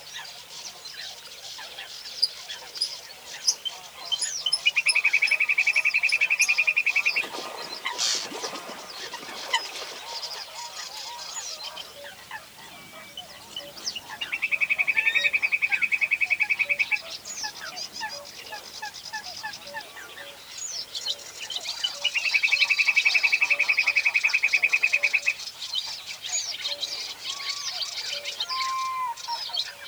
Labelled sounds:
Little Grebe (Tachybaptus ruficollis)
- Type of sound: call
- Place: Czarnocin, Gm. Stepnica, Woj. zachodniopomorskie, Poland
- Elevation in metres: 0
- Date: 2016-05-02 04:00
- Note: In the morning, the recording had been left for the night. Habitat: wetland